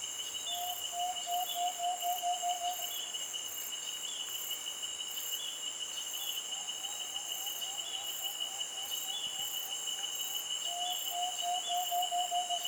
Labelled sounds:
Yellow-spotted Barbet (Buccanodon duchaillui)
- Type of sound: call